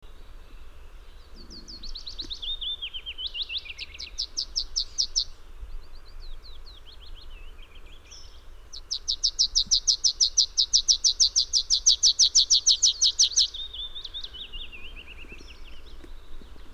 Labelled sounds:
Meadow Pipit (Anthus pratensis)
- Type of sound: song
- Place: Berlevåg, Finnmark, Norway
- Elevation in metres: 240
- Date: 2004-06-18